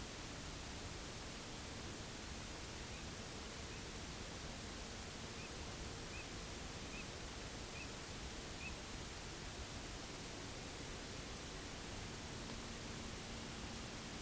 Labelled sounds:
Eurasian Teal (Anas crecca)
- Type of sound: nocturnal flight call
- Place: Dosolo (near Villastrada), Provincia di Mantova, Lombardia, Italy
- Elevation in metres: 20
- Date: 2022-03-14 01:51